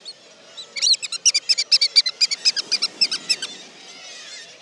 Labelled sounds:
Black-legged Kittiwake (Rissa tridactyla)
- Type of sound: call, hatchling or nestling
- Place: Northumberland, England, United Kingdom
- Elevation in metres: 10
- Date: 2008-07-23 10:00